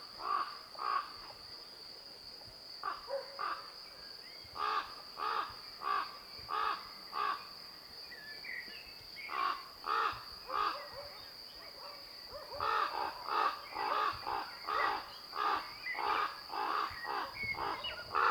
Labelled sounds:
Northern Raven (Corvus corax)
- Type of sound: call